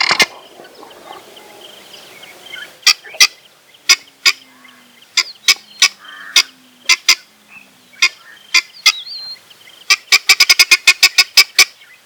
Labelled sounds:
Helmeted Guineafowl (Numida meleagris)
- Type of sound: call
- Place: Klerksdorp, Southern DC, North West, South Africa
- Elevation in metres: 1400
- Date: 2019-02-05 05:30
- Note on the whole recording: Birds calling as they forage . One flew up to tree